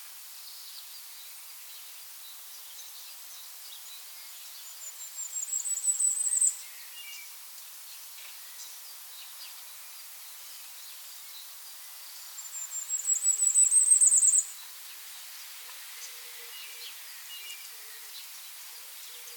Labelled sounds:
Common Firecrest (Regulus ignicapilla)